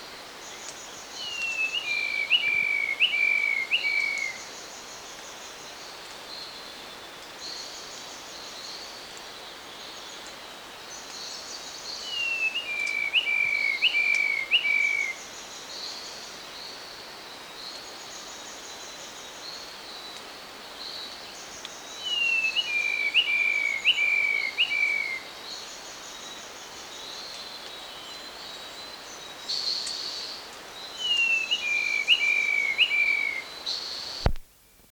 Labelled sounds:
Forest Rock Thrush (Monticola sharpei)
- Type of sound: song